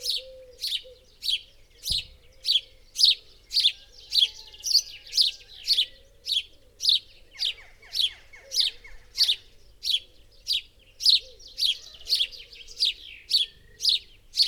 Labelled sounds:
House Sparrow (Passer domesticus)
- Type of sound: call